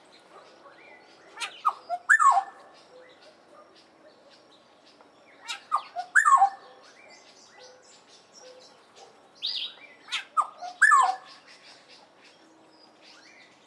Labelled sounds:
Black-headed Oriole (Oriolus larvatus)
- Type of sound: song
- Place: Grahamstown, Western District, Eastern Cape, South Africa
- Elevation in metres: 600
- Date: 2018-01-17 06:30
- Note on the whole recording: Bird seen and heard calling from a tall tree in the early morning in mid summer